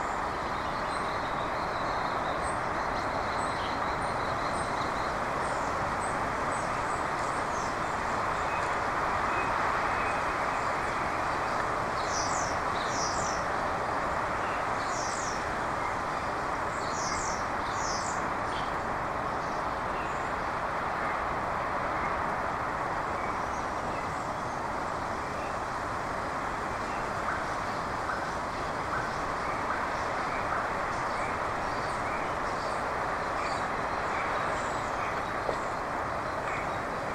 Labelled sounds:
Common Starling (Sturnus vulgaris)
- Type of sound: song